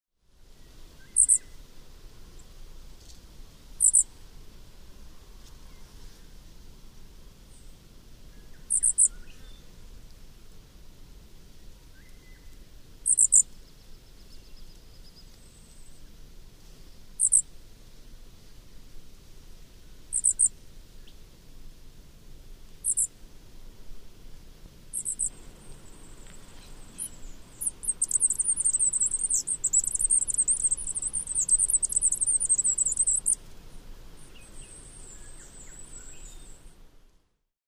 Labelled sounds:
Southern Emu-wren (Stipiturus malachurus)
- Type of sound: song and call
- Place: Anglesea, Victoria, Australia
- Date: 2023-10-13 11:00